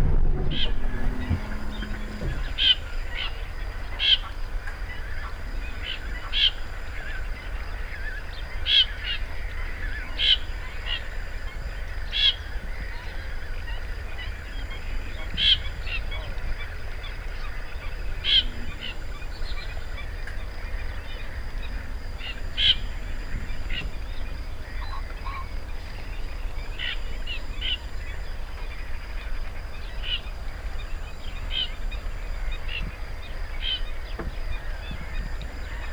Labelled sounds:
Great Reed Warbler (Acrocephalus arundinaceus)
- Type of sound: call
- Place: Mas d'Agon, Camargue, France
- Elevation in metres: 0
- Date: 2023-07-25 09:00